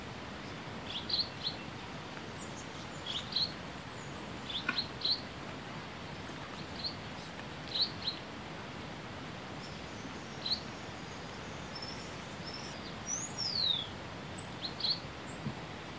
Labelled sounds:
Southern Rough-winged Swallow (Stelgidopteryx ruficollis)
- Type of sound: call
- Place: Alto de San Miguel, Caldas, Antioquia, Colombia
- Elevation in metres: 2400
- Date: 2018-05-12 07:00